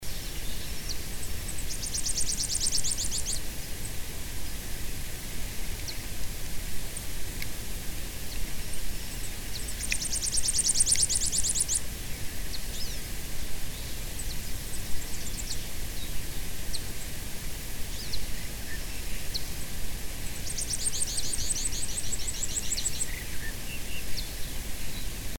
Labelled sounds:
Grassland Yellow Finch (Sicalis luteola)
- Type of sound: Song
- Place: Finca El Emporio (represa), Villa de Leyva, Boyaca, Colombia
- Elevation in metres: 2000
- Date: 2002-06-04